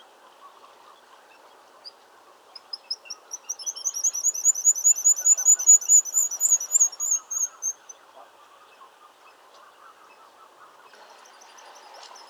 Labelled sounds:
Black Guillemot (Cepphus grylle)